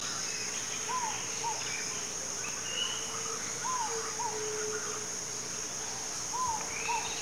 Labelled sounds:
Inca Dove (Columbina inca)
- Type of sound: song
- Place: Gomez Farias area, Tamaulipas, Mexico
- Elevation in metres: 100
- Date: 2000-06-05 07:00
- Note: ID certainty 100%. (Archiv. tape 104 side A track 8 seq. B)